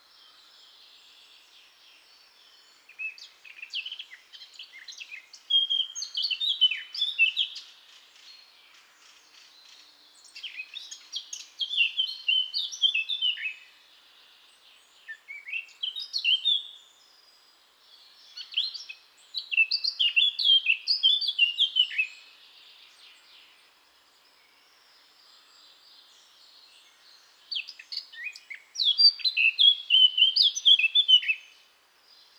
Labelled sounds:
Eurasian Blackcap (Sylvia atricapilla)
- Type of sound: song